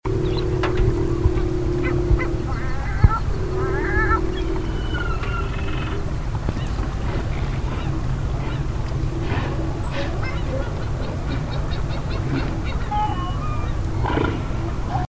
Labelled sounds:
Heermann's Gull (Larus heermanni)
- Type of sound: call
- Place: Rocky Point Bird Observatory, Metchosin, Vancouver Island, BC, Canada
- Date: 2012-08-16 05:57